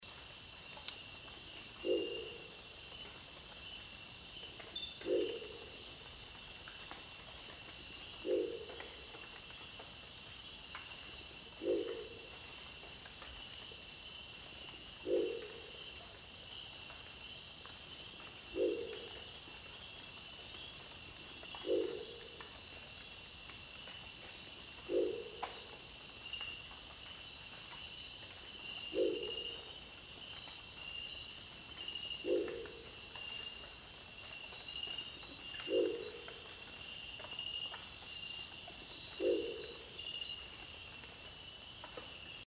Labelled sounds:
Crested Owl (Lophostrix cristata)
- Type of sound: song
- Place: Tambopata, Tambopata, Madre de Dios, Peru
- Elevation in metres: 240
- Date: 2019-04-02 06:00
- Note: AA16 I could use some help identifying species in a series of soundscape recordings I made at Las Piedras Amazon Center in April 2019. These are recorded with a Double MidSide rig left out overnight, unattended. I only know some of the more common species like Pihas and Macaws so any help is appreciated